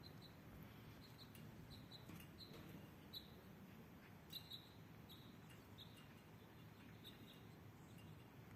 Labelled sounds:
Red Crossbill (Loxia curvirostra)
- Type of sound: flight call
- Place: Urbanización Vistahermosa, El Puerto de Santa María, Spain
- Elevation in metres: 30
- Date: 2021-10-02 11:00